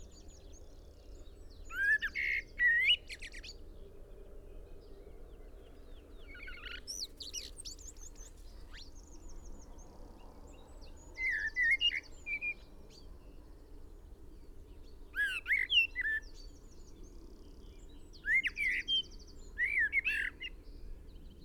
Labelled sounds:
Common Blackbird (Turdus merula)
- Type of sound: song